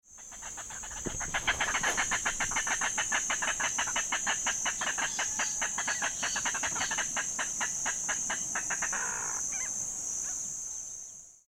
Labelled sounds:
Mangrove Rail (Rallus longirostris)
- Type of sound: call
- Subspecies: longirostris
- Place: Awala-Yalimapo, Pointe Isere, French Guiana
- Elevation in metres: 1